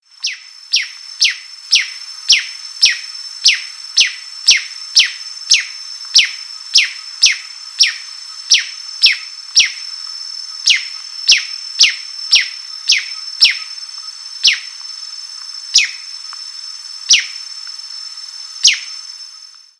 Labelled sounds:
Black-backed Puffback (Dryoscopus cubla)
- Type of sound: call
- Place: Tharfield (near Port Alfred), Eastern Cape, South Africa
- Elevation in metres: 20
- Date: 2018-01-17 08:15